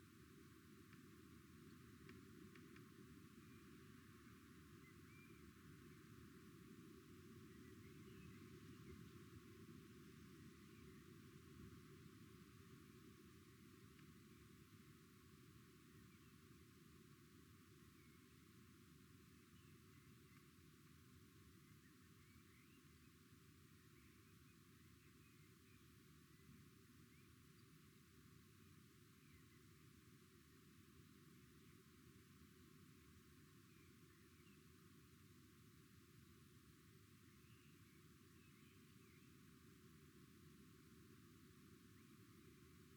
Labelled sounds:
Common Blackbird (Turdus merula)
- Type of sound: dawn song